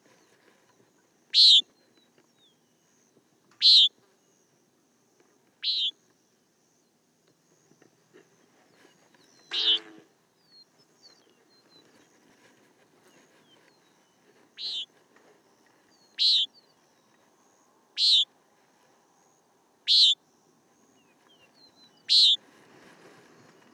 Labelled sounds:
Common Nighthawk (Chordeiles minor)
- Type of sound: call